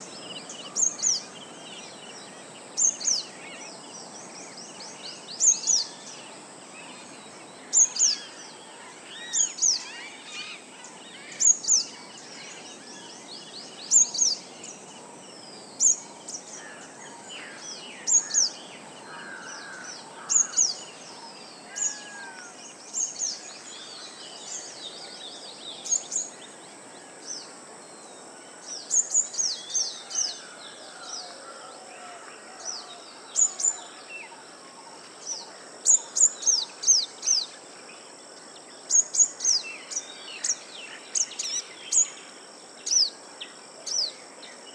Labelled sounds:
Purple-rumped Sunbird (Leptocoma zeylonica)
- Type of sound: call
- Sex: male
- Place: Tangalle, Hambantota, Southern Province, Sri Lanka
- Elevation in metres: 0
- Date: 2015-01-23 07:00
- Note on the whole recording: calls while feeding